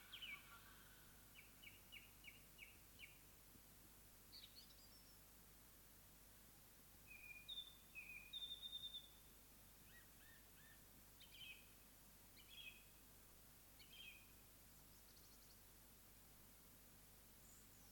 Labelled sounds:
Song Thrush (Turdus philomelos)
- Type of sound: song